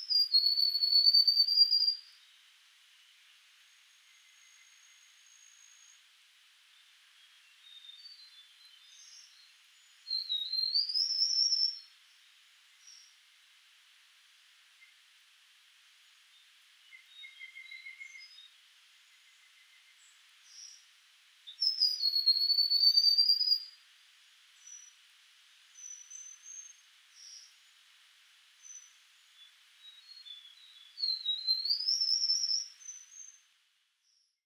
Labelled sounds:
Grey-throated Babbler (Stachyris nigriceps)
- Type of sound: song